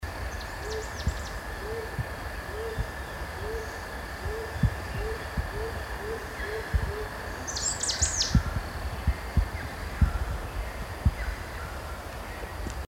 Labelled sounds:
Red-collared Myzomela (Myzomela rosenbergii)
- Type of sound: song
- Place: 7 corners, near Tari Gap, Southern Highlands, Papua New Guinea
- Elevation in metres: 2680
- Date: 2006-12-24 17:25